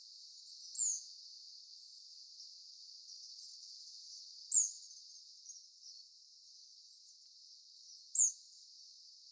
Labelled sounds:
Olive-backed Pipit (Anthus hodgsoni)
- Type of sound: flight call
- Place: Attard, Malta
- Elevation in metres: 100
- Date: 2020-03-11 17:00